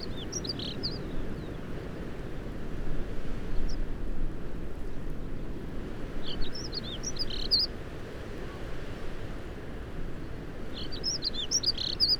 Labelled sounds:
Dunnock (Prunella modularis)
- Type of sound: song